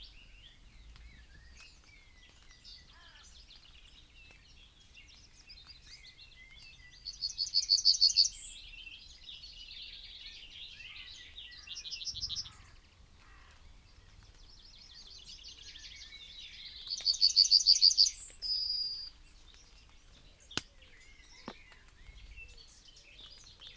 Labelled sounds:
Yellowhammer (Emberiza citrinella)
- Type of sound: song